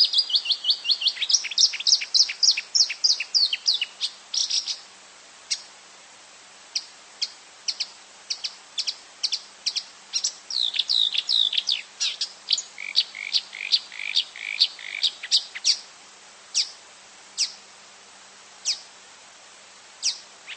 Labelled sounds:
Marsh Warbler (Acrocephalus palustris)
- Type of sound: song